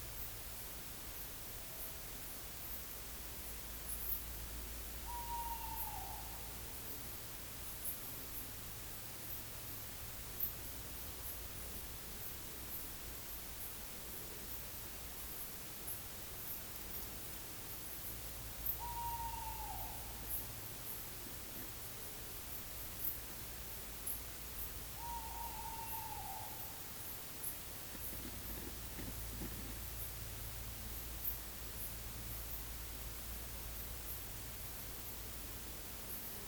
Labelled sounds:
Tawny Owl (Strix aluco)
- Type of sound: song